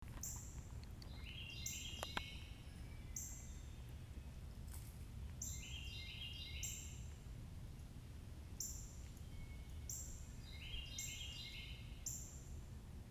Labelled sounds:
Northern Cardinal (Cardinalis cardinalis)
- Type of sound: call
- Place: Oyster Bay, Nassau, New York, United States
- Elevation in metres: 10
- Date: 2013-06-30 19:00
- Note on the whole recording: long on the tree, screaming